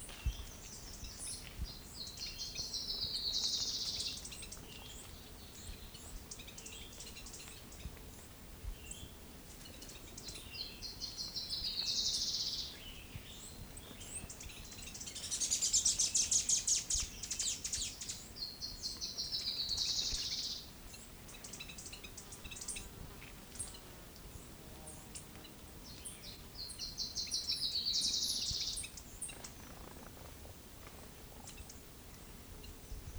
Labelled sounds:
Western Hemispingus (Sphenopsis ochracea)